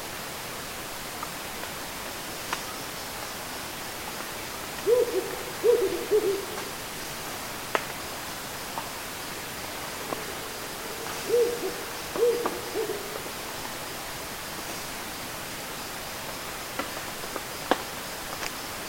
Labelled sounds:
African Wood Owl (Strix woodfordii)
- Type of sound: call